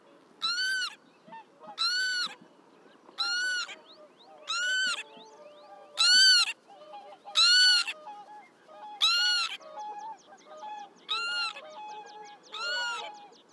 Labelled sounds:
Northern Lapwing (Vanellus vanellus)
- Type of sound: alarm call
- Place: Degernäs, Umeå, Västerbottens län, Sweden
- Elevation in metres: 10
- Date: 2018-05-29 10:00